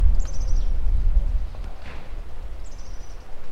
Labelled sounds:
European Serin (Serinus serinus)
- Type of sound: song, subsong
- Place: Baix Camp (near Cambrils), Tarragona, Catalunya, Spain
- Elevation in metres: 0
- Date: 2020-06-13 11:30